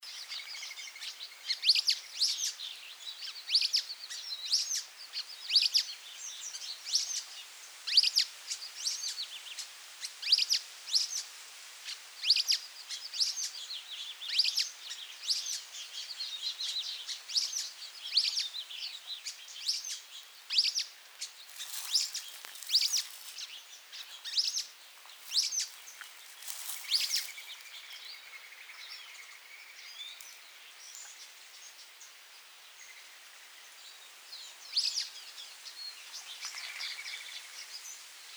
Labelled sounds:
Sulphur-bellied Flycatcher (Myiodynastes luteiventris)
- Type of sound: begging call, call
- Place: Portal, Arizona, United States
- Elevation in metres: 1400
- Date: 2012-08-11 16:10
- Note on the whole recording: family group of 4 that had moved at least a half kilometer from nest area; mostly begging calls